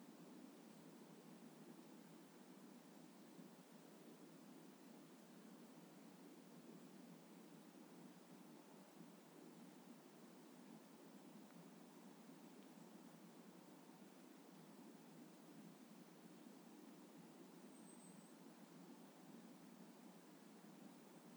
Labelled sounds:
Goldcrest (Regulus regulus)
- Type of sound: call